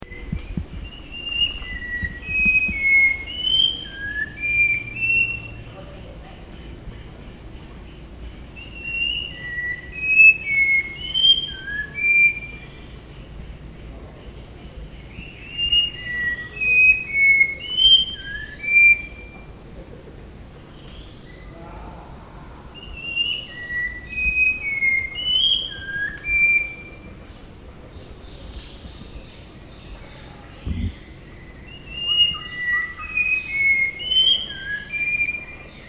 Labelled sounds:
Sooty-capped Babbler (Malacopteron affine)
- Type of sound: song
- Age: adult
- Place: Kinabatangan District (near Kinabatangan), Bahagian Sandakan, Sabah, Malaysia
- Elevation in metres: 20
- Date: 2022-05-30 06:30